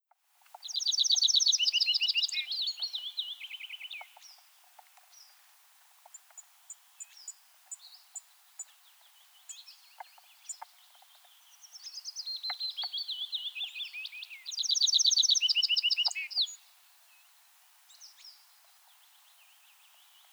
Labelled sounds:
Little Bunting (Emberiza pusilla)
- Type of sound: song
- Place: Sodankylä, Pohjois-Lappi, Lapland, Finland
- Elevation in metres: 180
- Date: 2015-06-13 04:30